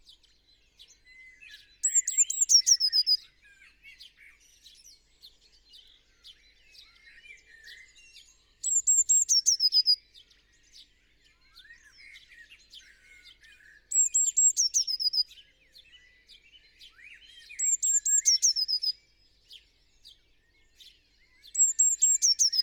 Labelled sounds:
Eurasian Blue Tit (Cyanistes caeruleus)